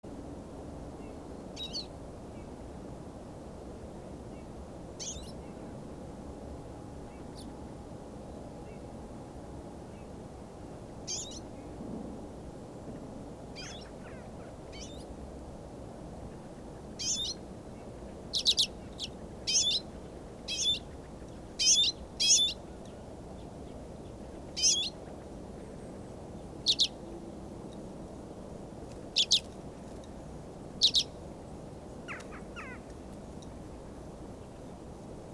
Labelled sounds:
Common Redpoll (Acanthis flammea)
- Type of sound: call
- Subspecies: flammea
- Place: Cheboksary, gorod Cheboksary, Республика Чувашская - Чувашия, Russian Federation
- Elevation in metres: 190
- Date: 2018-01-19 09:30